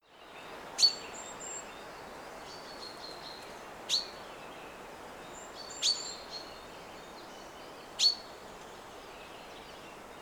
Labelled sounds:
Common Chaffinch (Fringilla coelebs)
- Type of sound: call
- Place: Salvezines, Aude, Occitanie, France
- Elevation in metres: 1100
- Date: 2021-02-21 07:45
- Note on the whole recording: High-pass filtered (1250Hz, 6dB). d100 + em272 clippy stereo